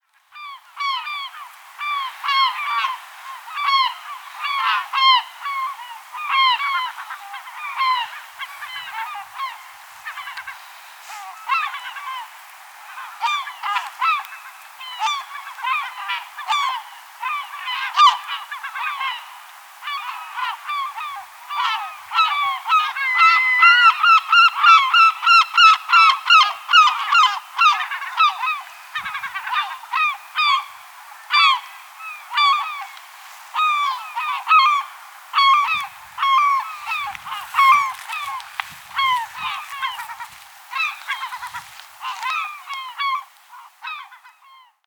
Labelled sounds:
European Herring Gull (Larus argentatus)
- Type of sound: call, flight call
- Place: Nærøy, Nord-Trøndelag, Norway
- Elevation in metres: 70
- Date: 2015-03-30 12:30